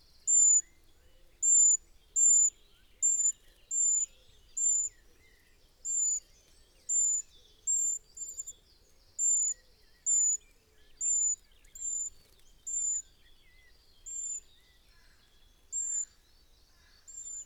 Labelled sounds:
Eurasian Treecreeper (Certhia familiaris)
- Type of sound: call